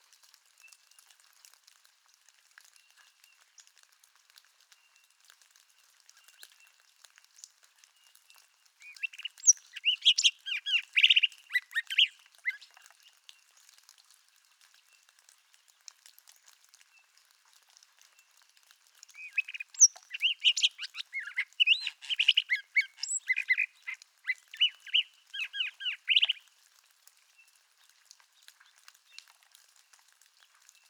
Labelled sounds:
Curve-billed Thrasher (Toxostoma curvirostre)
- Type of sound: song